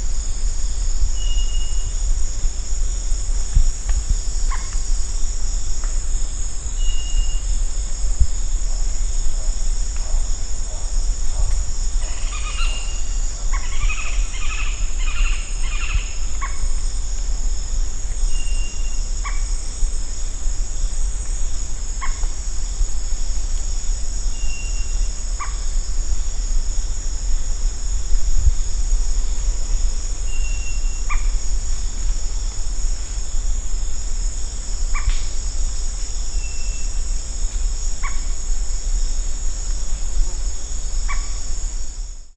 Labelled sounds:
Pompadour Cotinga (Xipholena punicea)
- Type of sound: call?